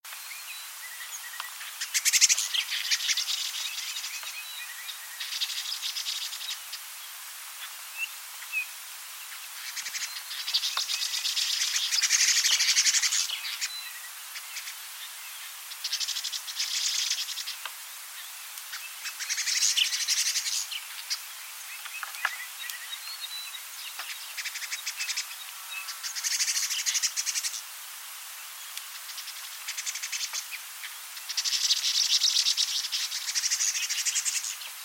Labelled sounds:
Karoo Scrub Robin (Cercotrichas coryphoeus)
- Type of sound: call
- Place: Grahamstown, Western District, Eastern Cape, South Africa
- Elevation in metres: 320
- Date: 2016-01-09 11:00
- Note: Two birds seen making this sound from Acacia thicket